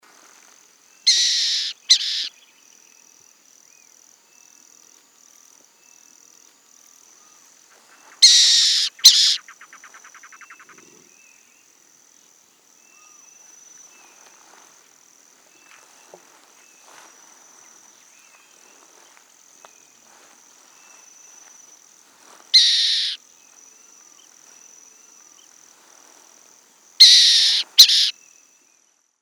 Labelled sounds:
Burrowing Owl (Athene cunicularia)
- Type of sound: alarm call
- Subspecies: grallaria
- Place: Pirapora, MG. Rio das Velhas, Brazil
- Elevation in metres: 540
- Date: 2002-02-11 17:16
- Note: Single bird perched on a low bush in pasture. It called only whenever we moved towards it